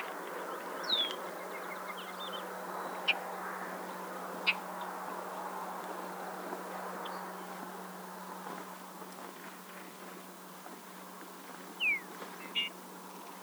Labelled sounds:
Bobolink (Dolichonyx oryzivorus)